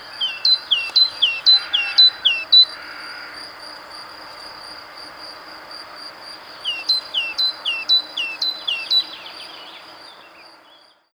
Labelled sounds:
Great Tit (Parus major)
- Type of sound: song